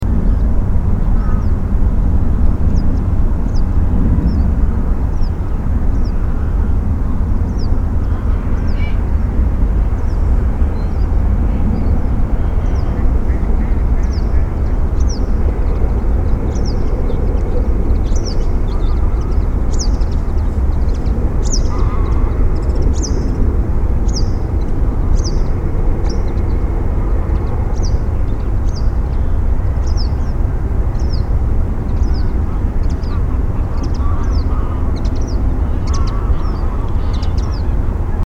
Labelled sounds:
Western Yellow Wagtail (Motacilla flava)
- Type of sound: flight call
- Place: Blauwe Kamer, Wageningen, Netherlands
- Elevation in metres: 10
- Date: 2011-08-31 09:00